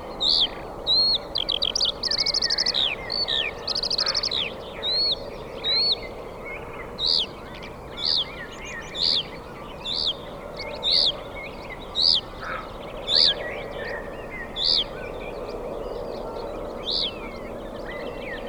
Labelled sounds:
Eurasian Skylark (Alauda arvensis)
- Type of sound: call